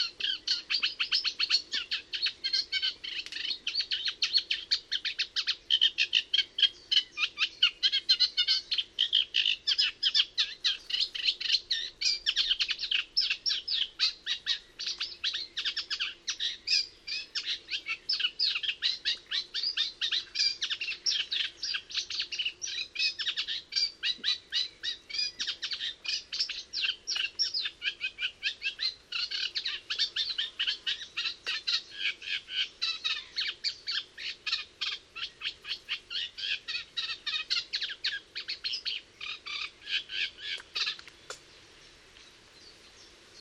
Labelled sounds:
Eurasian Reed Warbler (Acrocephalus scirpaceus)
- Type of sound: song